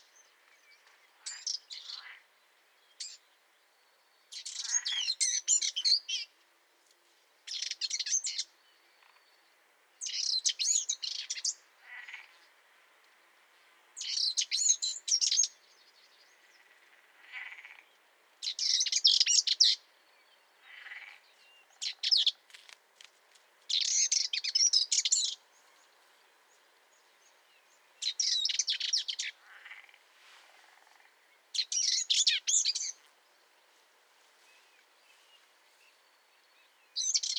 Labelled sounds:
Moltoni's Warbler (Curruca subalpina)
- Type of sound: song